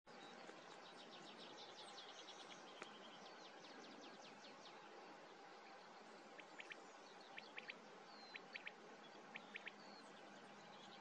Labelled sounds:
Common Quail (Coturnix coturnix)
- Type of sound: song
- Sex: male
- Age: adult
- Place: Curiglia con Monteviasco, Province of Varese, Lombardy, Italy
- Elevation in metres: 1400
- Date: 2022-07-02 14:30